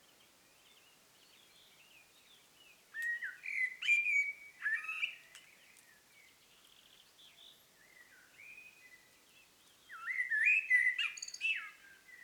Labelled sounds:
Common Blackbird (Turdus merula)
- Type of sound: song